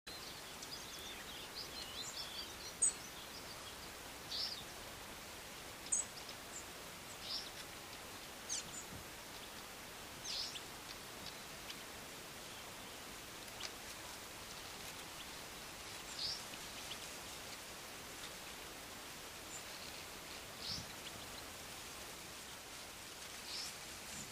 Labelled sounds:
Bluethroat (Luscinia svecica)
- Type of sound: call
- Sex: male
- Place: brazo del este, sevilla, andalucía, Spain
- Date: 2015-11-13